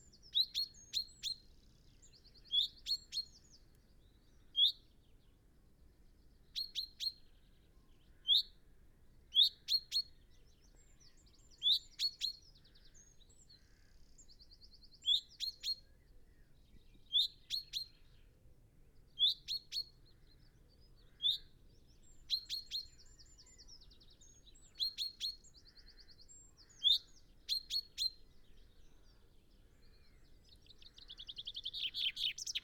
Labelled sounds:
Common Chaffinch (Fringilla coelebs)